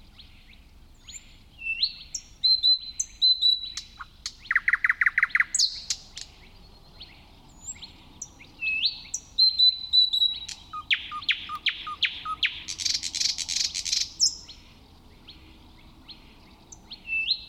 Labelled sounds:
Thrush Nightingale (Luscinia luscinia)
- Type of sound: song